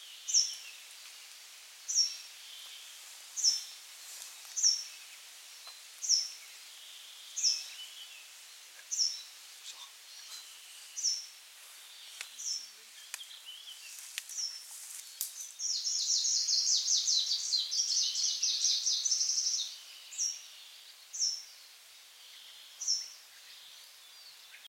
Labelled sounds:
Greenish Warbler (Phylloscopus trochiloides)